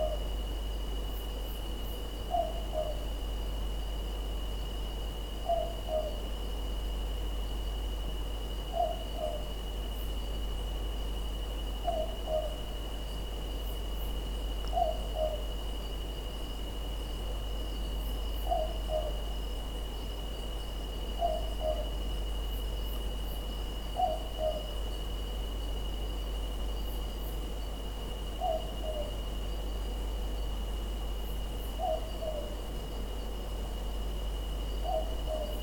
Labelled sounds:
Australian Boobook (Ninox boobook)
- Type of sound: call